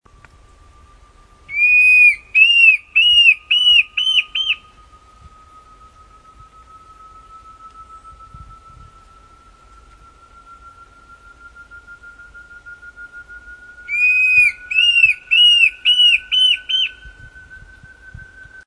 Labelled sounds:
Tufted Antshrike (Mackenziaena severa)
- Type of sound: song
- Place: Taquaril - Petrópolis - RJ, Brazil
- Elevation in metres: 1200
- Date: 2006-09-26 09:30